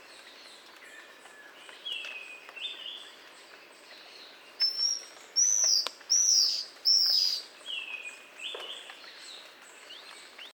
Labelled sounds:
Scaled Antbird (Drymophila squamata)
- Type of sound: song